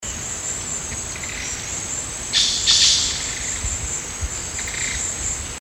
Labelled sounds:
Black-bellied Cuckoo (Piaya melanogaster)
- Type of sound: call
- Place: Orellana: 'Maxus' road km 37 (27 km SSE Pompeya), Ecuador
- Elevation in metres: 250
- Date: 1994-07-18